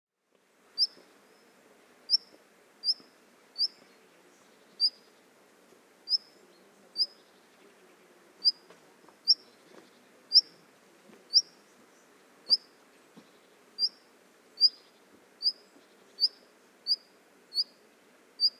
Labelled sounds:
Black Redstart (Phoenicurus ochruros)
- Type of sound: call
- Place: Cordes-sur-Ciel, Tarn, Occitanie, France
- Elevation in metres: 260
- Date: 2024-01-21 13:35
- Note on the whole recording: High-pass filtered. mixpre3 + 53cm parabola